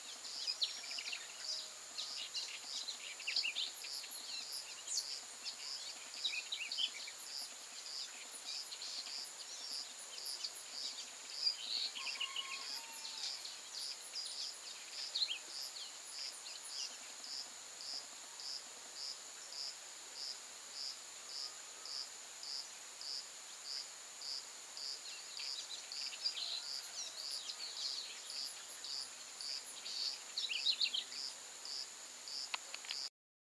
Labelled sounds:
House Wren (Troglodytes aedon)
- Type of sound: song